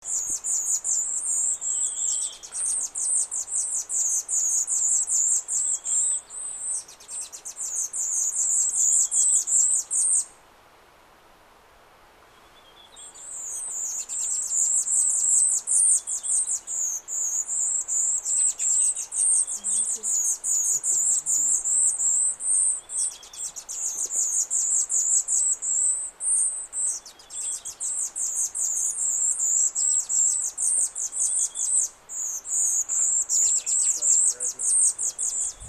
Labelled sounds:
Tanager Finch (Oreothraupis arremonops)
- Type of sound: song
- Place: Parque Natural Munchique, sector Romelia, Colombia
- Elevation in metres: 2450
- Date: 2010-02-04 09:30